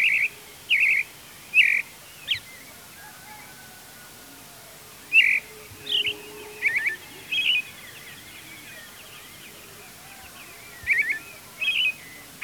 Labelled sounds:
Creamy-bellied Thrush (Turdus amaurochalinus)
- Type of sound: song